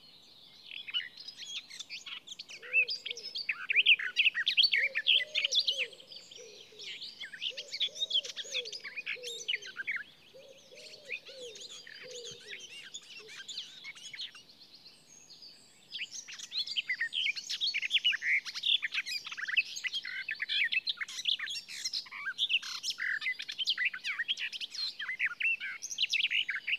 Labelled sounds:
Garden Warbler (Sylvia borin)
- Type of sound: song
- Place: Almbacken, Säterdalen, Sweden
- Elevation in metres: 130
- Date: 2014-05-29 06:33
- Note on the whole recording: Song from high up in a tree in the valley close to the water